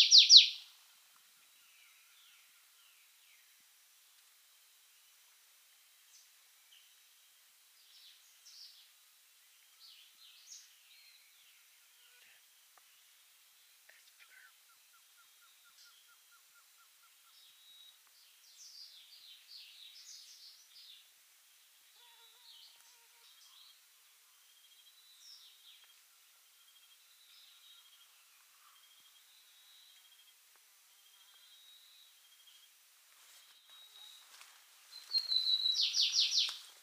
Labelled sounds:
Flavescent Warbler (Myiothlypis flaveola)
- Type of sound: song